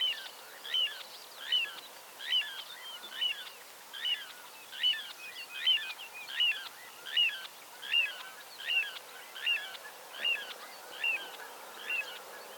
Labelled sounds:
Little Ringed Plover (Charadrius dubius)
- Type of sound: song